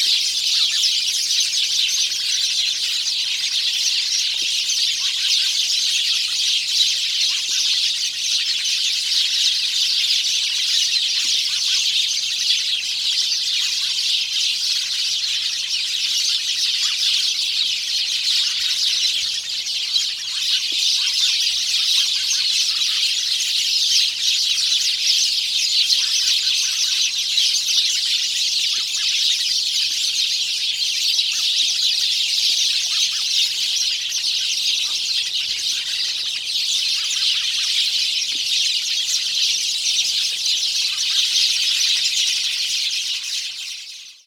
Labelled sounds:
Spanish Sparrow (Passer hispaniolensis)
- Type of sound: call